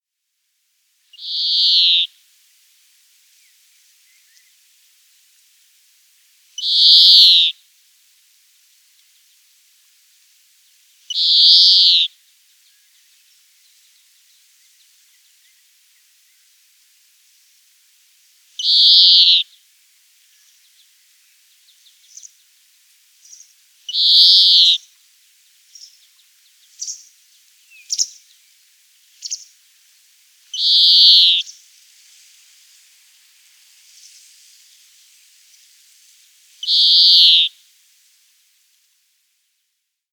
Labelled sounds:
European Greenfinch (Chloris chloris)
- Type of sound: song
- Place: Staupshaugen, Levanger, Nord-Trøndelag, Norway
- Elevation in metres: 20
- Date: 2015-05-15 18:00